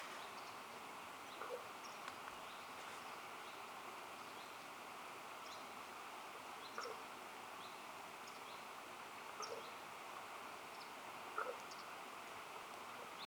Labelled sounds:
Northern Raven (Corvus corax)
- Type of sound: call
- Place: Lieksa (near Haaravaara), Pielinen Karelia, North Karelia, Finland
- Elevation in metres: 160
- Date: 2022-05-25 04:30